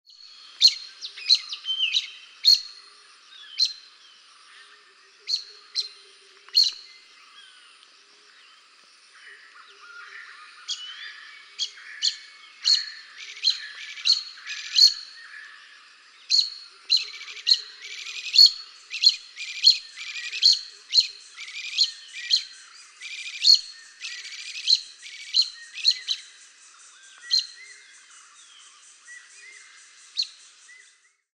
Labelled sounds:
Rufous Babbler (Argya subrufa)